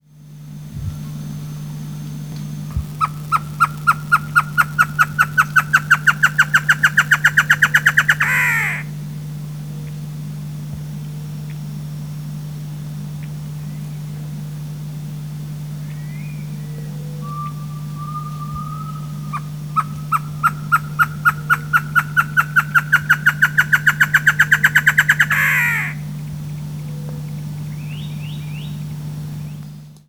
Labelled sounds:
Great Antshrike (Taraba major)
- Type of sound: ?, song
- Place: Region of Mutum River, Barão de Melgaço, MT, Brazil
- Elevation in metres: 140
- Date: 2008-05-17